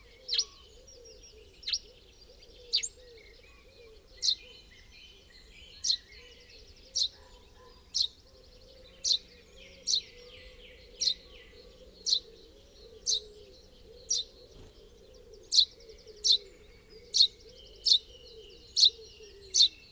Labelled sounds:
Eurasian Tree Sparrow (Passer montanus)
- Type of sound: call
- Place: Ryedale District (near Helperthorpe), North Yorkshire, England, United Kingdom
- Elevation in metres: 80
- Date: 2015-04-08 05:55